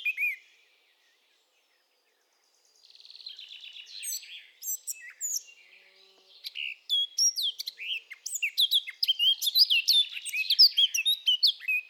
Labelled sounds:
Eurasian Blackcap (Sylvia atricapilla)
- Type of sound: song